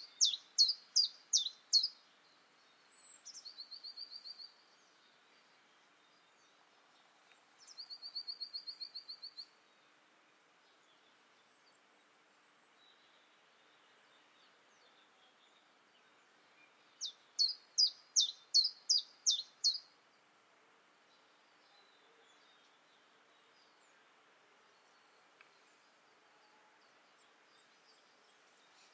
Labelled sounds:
Common Chiffchaff (Phylloscopus collybita)
- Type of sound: song